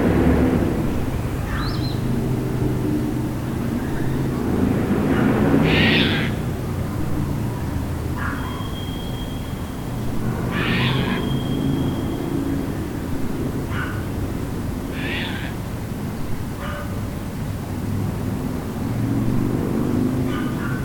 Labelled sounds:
Caspian Tern (Hydroprogne caspia)
- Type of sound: nocturnal flight call